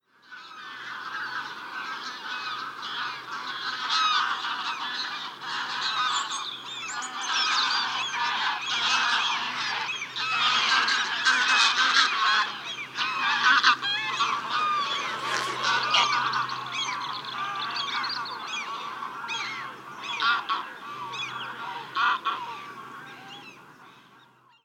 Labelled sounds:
Greylag Goose (Anser anser)
- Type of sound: flight call
- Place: Robertsfors Ö, Robertsfors Municipality, Västerbottens län, Sweden
- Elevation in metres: 0
- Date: 2020-07-22 05:00
- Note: Flock of 8 birds flying past